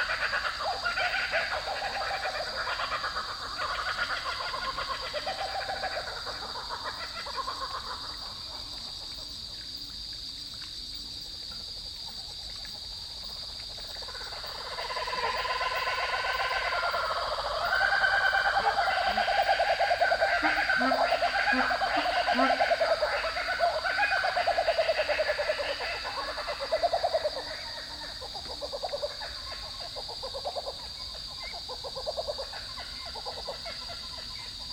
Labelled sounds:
Laughing Kookaburra (Dacelo novaeguineae)
- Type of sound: song